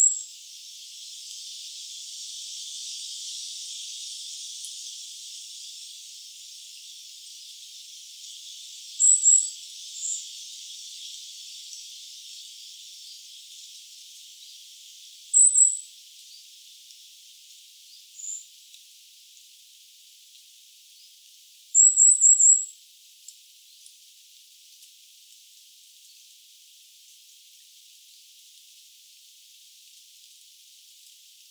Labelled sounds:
Goldcrest (Regulus regulus)
- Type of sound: call